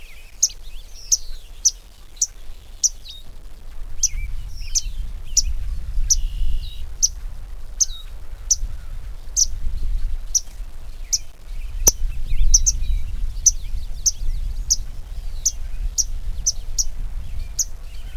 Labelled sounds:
Swamp Sparrow (Melospiza georgiana)
- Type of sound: call
- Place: Michigan, Port Huron SGA, United States
- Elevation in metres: 250
- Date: 2008-06-19